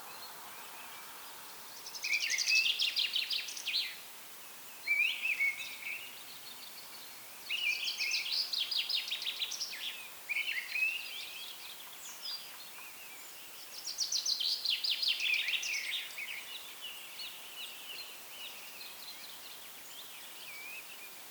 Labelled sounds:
Mistle Thrush (Turdus viscivorus)
- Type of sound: song